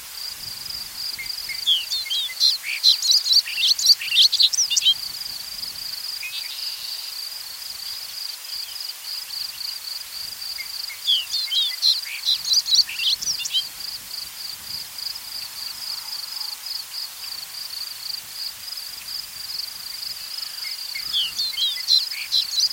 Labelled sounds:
Bobolink (Dolichonyx oryzivorus)
- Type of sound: song
- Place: Croton Point Park, Croton-on-Hudson, Westchester County, New York, United States
- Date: 2015-05-26 18:45
- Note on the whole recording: Finally the wind calmed down enough to get this recording; single male sitting on weed stalk